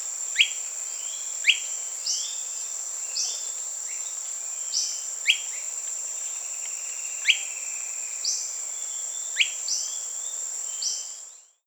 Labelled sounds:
Slender-footed Tyrannulet (Zimmerius gracilipes)
- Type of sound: call
- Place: Reserva Natural Palmarí, Rio Javarí, AM, Brazil
- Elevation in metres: 80
- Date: 2018-09-25 09:00